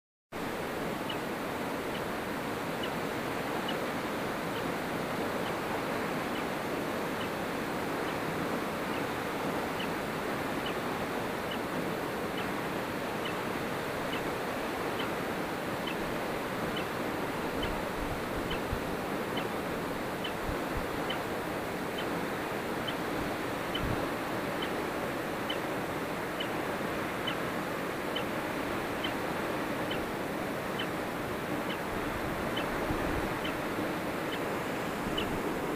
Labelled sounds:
Brasilia Tapaculo (Scytalopus novacapitalis)
- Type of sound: song
- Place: Casca d'Anta, Parque Nacional da Serra da Canastra, Minas Gerais, Brazil
- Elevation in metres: 850
- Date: 2016-07-02 17:02
- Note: Right at base of waterfall in splash zone grasses. Much waterfall noise, bird tracked for half an hour without decent views